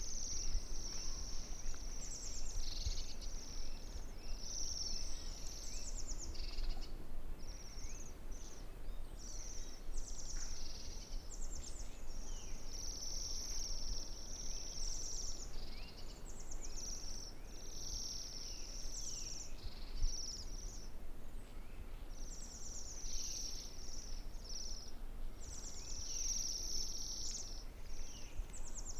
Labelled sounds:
Bohemian Waxwing (Bombycilla garrulus)
- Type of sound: call